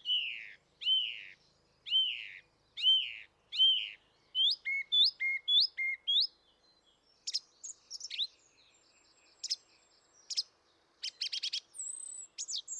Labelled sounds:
Song Thrush (Turdus philomelos)